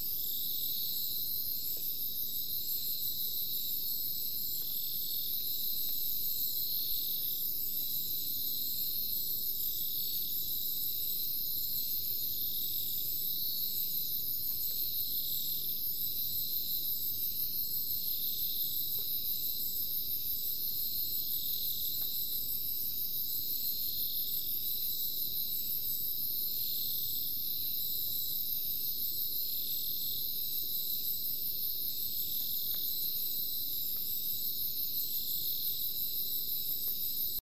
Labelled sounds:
Southern Cassowary (Casuarius casuarius)
- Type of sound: call